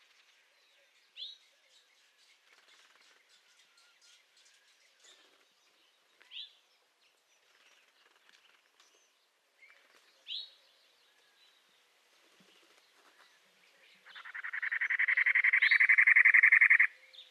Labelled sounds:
Cactus Wren (Campylorhynchus brunneicapillus)
- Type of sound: song